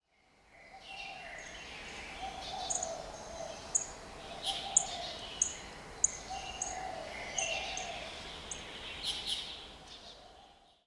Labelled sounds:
Rustic Bunting (Emberiza rustica)
- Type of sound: flight call
- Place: Tianlin Community, Shanghai, China
- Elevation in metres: 10
- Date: 2024-03-04 06:16